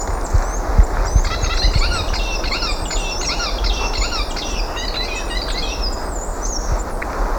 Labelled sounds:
Scarlet-bellied Mountain Tanager (Anisognathus igniventris)
- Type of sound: song
- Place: Yanacocha Reserve, Pichincha, Ecuador
- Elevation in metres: 3500
- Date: 1996-11-10